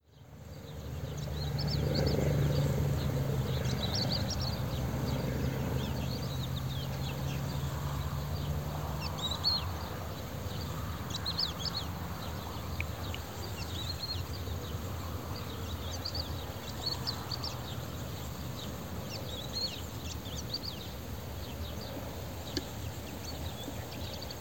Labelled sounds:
Crested Lark (Galerida cristata)
- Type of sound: song
- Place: Cuenca Alta del Manzanares (near Colmenar Viejo), Madrid, Comunidad de Madrid, Spain
- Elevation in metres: 1000
- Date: 2020-05-08 9:22
- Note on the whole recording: Preludio del canto. Grabado en amplias praderas de pastos con poco matorral. Grabación amplificada